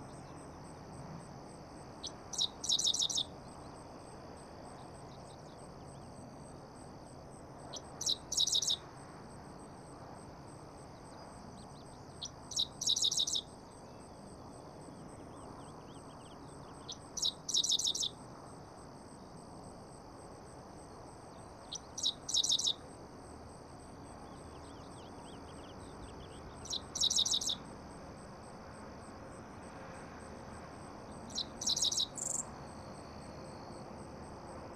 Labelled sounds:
Dickcissel (Spiza americana)
- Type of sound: song